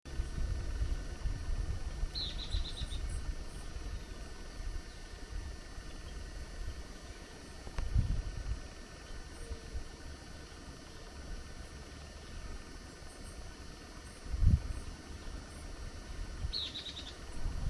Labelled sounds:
Euler's Flycatcher (Lathrotriccus euleri)
- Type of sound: song
- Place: Cerro Arequita, Lavalleja, Uruguay
- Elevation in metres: 60
- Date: 2007-12-08 9:14